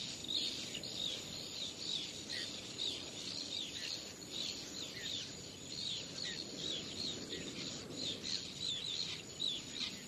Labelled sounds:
Whiskered Tern (Chlidonias hybrida)